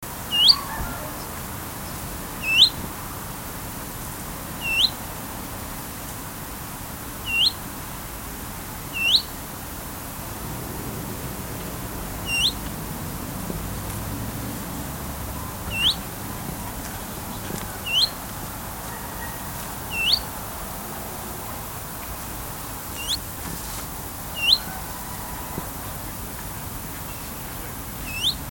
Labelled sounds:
Willow Warbler (Phylloscopus trochilus)
- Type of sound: call, calls of an adult
- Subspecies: trochilus
- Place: Aviemore, Speyside, United Kingdom
- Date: 2006-08-12